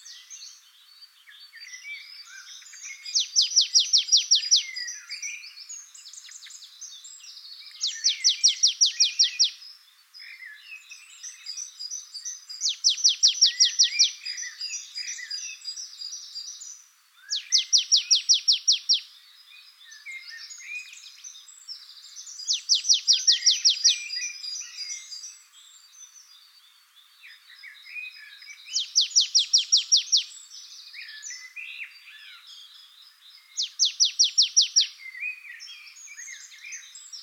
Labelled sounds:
Marsh Tit (Poecile palustris)
- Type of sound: song